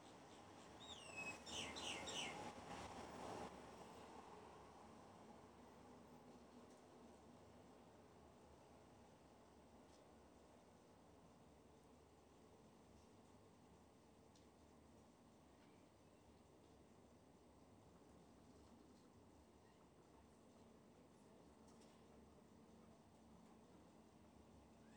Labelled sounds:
Common Myna (Acridotheres tristis)
- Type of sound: song